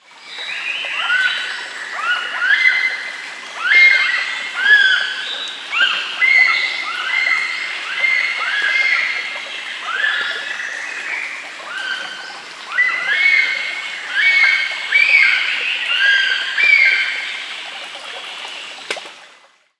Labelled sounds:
Tickell's Brown Hornbill (Anorrhinus tickelli)
- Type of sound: call
- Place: KM 16-18, Kaengkrachan NP, Thailand
- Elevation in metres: 380
- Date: 2016-04-22 09:00